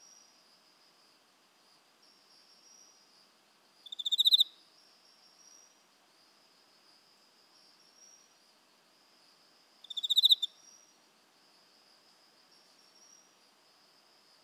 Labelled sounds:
Teleogryllus emma
- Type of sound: calling song